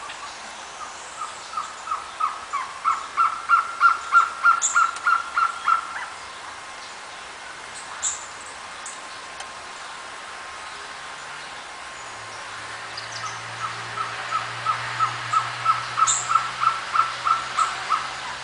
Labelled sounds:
Surucua Trogon (Trogon surrucura)
- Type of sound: song
- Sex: male
- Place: Ituporanga, Santa Catarina, Brazil
- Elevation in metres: 400
- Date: 2011-10-01 14:12